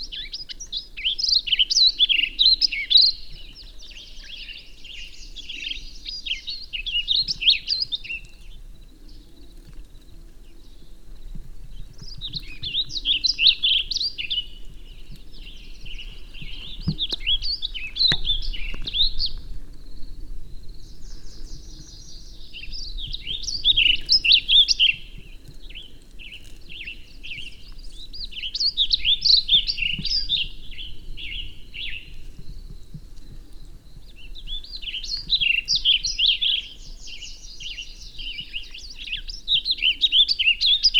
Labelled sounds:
Warbling Vireo (Vireo gilvus)
- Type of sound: song